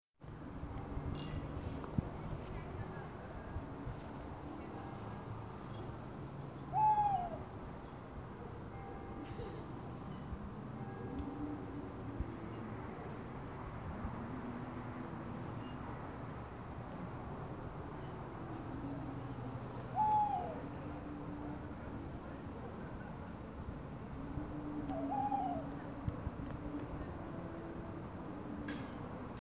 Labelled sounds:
Tawny Owl (Strix aluco)
- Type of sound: song
- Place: Parque do Bom Jesus (near Braga), Braga, Braga, Portugal
- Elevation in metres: 400
- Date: 2017-09-22 21:01